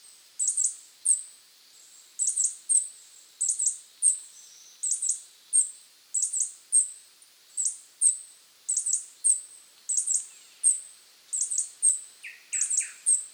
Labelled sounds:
Great-billed Hermit (Phaethornis malaris)